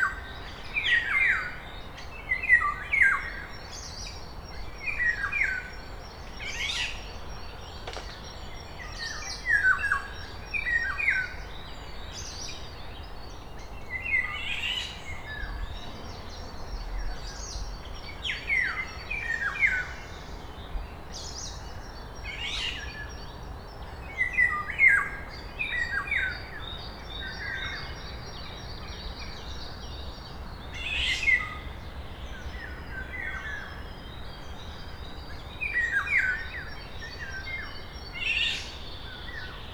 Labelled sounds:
Eurasian Golden Oriole (Oriolus oriolus)